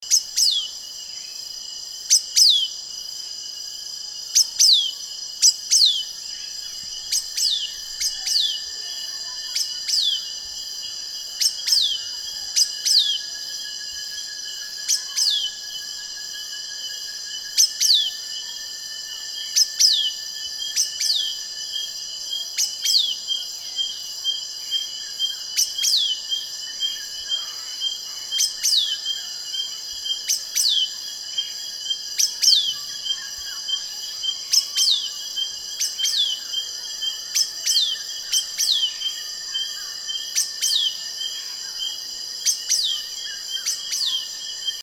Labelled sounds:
Kurrichane Thrush (Turdus libonyana)
- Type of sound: call
- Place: Malawi - Vwaza Marsh NP, north entrance, nr Rumphi, Northern Region, Malawi
- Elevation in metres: 1200
- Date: 2015-11-29 19:12